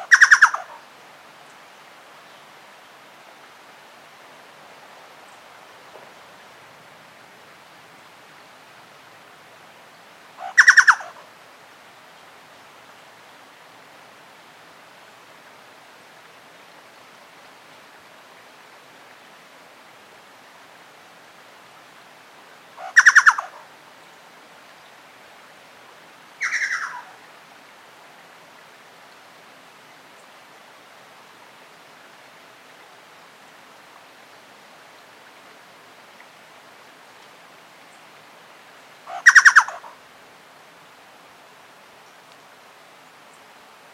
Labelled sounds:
Chucao Tapaculo (Scelorchilus rubecula)